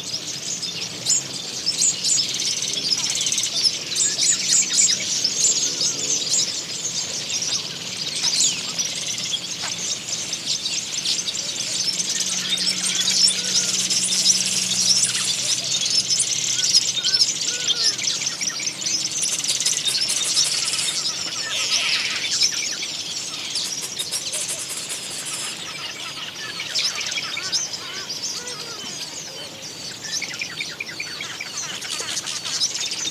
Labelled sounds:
Southern Red Bishop (Euplectes orix)
- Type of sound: song